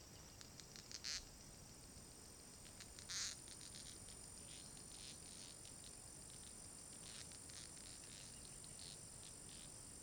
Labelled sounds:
Wren-like Rushbird (Phleocryptes melanops)
- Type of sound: call, song
- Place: Arroyo Barú, Colón Department, Entre Rios, Argentina
- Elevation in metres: 30
- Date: 2022-10-01 17:00